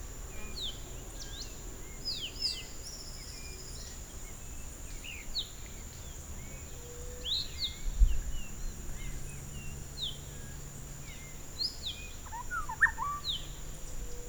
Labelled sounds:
Black-bellied Wren (Pheugopedius fasciatoventris)
- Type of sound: song